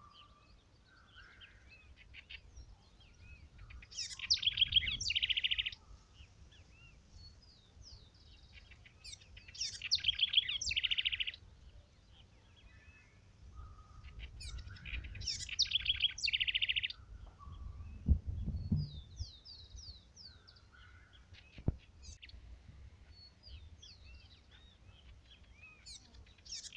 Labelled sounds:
House Wren (Troglodytes aedon)
- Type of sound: song